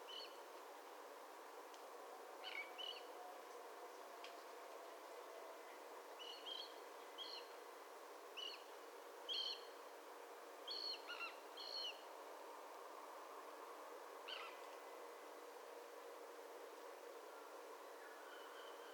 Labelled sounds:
Sandwich Tern (Thalasseus sandvicensis)
- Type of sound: nocturnal flight call